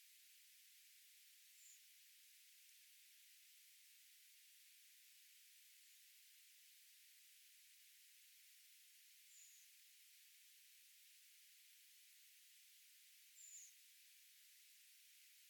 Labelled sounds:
Redwing (Turdus iliacus)
- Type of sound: nocturnal flight call
- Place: Charchilla, Jura, Bourgogne-Franche-Comté, France
- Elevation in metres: 550
- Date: 2020-11-04 01:00